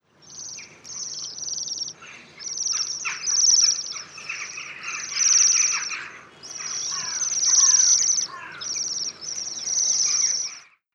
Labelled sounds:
Bohemian Waxwing (Bombycilla garrulus)
- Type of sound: call
- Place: Umeå stad, Västerbottens län, Sweden
- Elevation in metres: 10
- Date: 2021-12-30 13:00